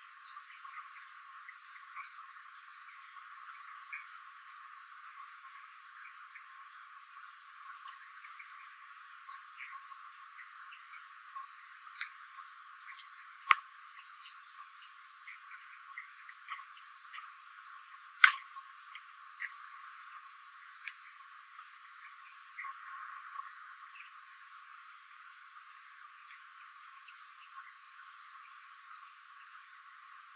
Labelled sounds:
Hawfinch (Coccothraustes coccothraustes)